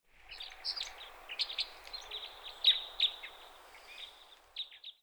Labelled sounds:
Two-barred Crossbill (Loxia leucoptera)
- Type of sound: call
- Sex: male
- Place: Gmina Lipowiec Kościelny, mławski, mazowieckie, Poland
- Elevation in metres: 160
- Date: 2014-01-06 13:00